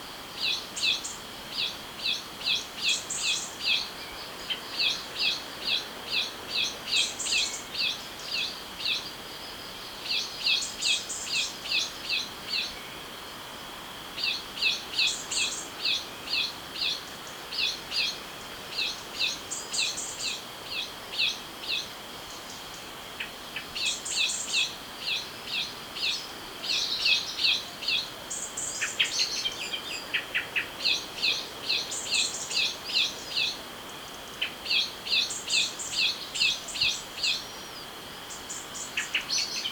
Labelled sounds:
Common Blackbird (Turdus merula)